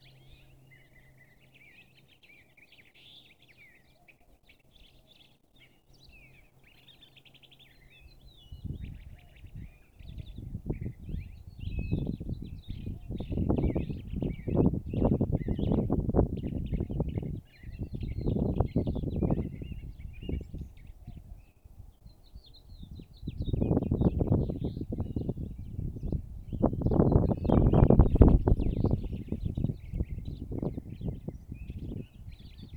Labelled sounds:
Crissal Thrasher (Toxostoma crissale)
- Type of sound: song